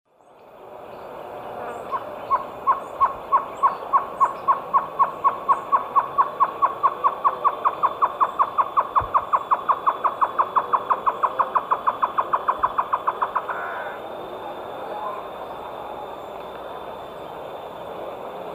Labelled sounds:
Great Antshrike (Taraba major)
- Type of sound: song
- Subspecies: melanurus
- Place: Napo: Between Tena and Archidona, Ecuador
- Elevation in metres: 535